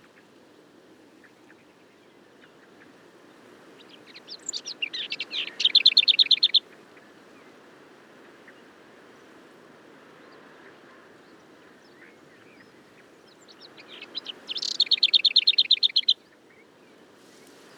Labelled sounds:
Lesser Whitethroat (Curruca curruca)
- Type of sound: song